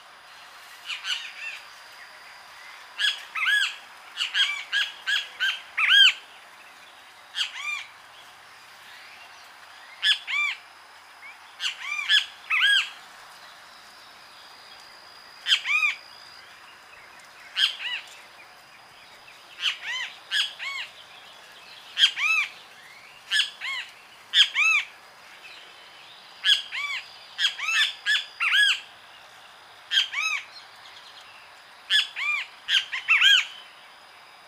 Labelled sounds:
Great Kiskadee (Pitangus sulphuratus)